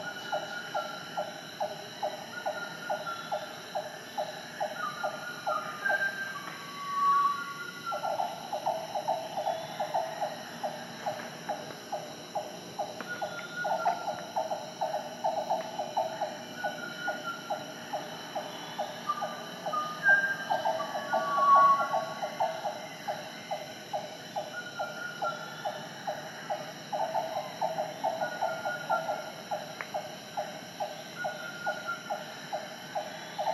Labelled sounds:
Bornean Black Magpie (Platysmurus aterrimus)
- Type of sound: song